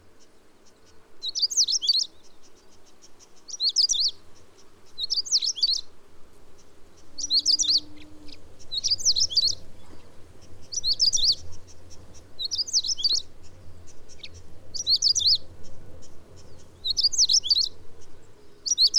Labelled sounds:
Long-tailed Rosefinch (Carpodacus sibiricus)
- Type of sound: song
- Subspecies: sanguinolentus
- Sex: male
- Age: adult
- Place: Kamishihoro, Katō-gun, Hokkaido, Japan
- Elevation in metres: 240
- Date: 2011-06-07 16:00
- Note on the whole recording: Normalized to -3dB, low cut filter, perched on bush in dry overgrown ditch in agricultural area. Male on plumage. Weather good. Part of longer .wav recording